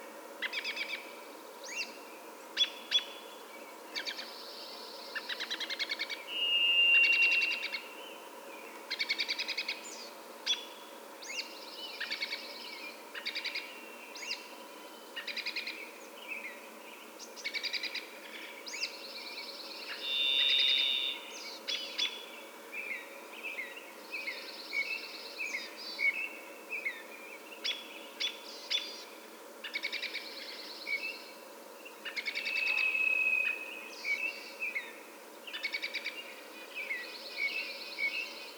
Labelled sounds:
Varied Thrush (Ixoreus naevius)
- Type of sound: song